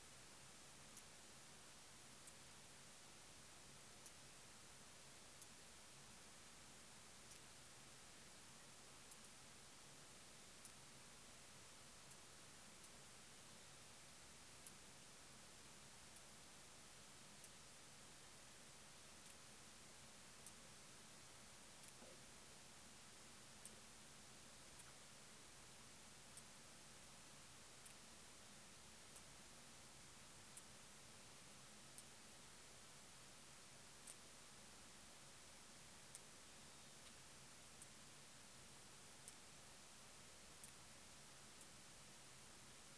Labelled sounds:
Speckled Bush-cricket (Leptophyes punctatissima)
- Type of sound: calling song